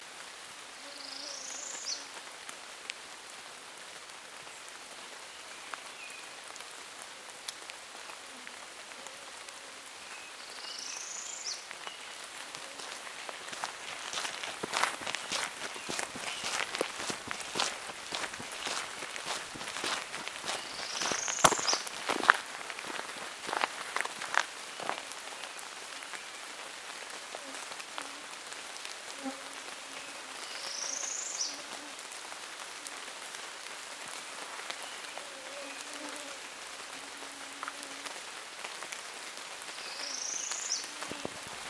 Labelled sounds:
Northern Parula (Setophaga americana)
- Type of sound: song
- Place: Algonquin Highlands, Haliburton County, Ontario, Canada
- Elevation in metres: 400
- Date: 2015-06-12 07:00
- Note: Singing high in tree in mixed forest just N of Livingston Lake. Mosquitos and rain in background